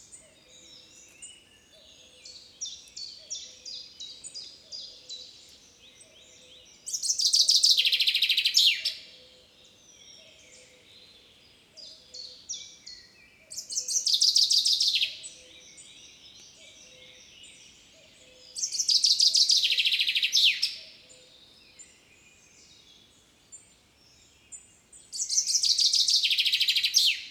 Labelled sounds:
Common Chaffinch (Fringilla coelebs)
- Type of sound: song